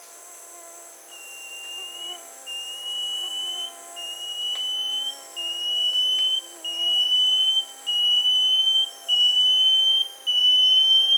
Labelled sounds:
Banded Antbird (Dichrozona cincta)
- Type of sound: song
- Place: Reserva Natural La Isla Escondida, Orito, Putumayo, Colombia
- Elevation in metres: 850
- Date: 2018-12-26 16:30
- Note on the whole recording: same ind. as XC449186